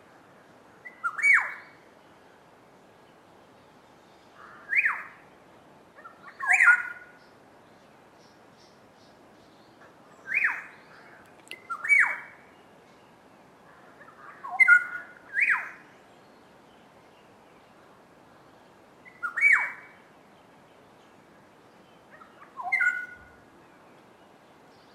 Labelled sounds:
Black-headed Oriole (Oriolus larvatus)
- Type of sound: call